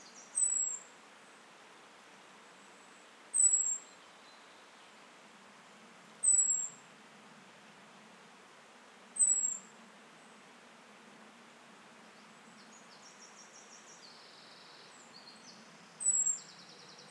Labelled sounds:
European Robin (Erithacus rubecula)
- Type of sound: alarm call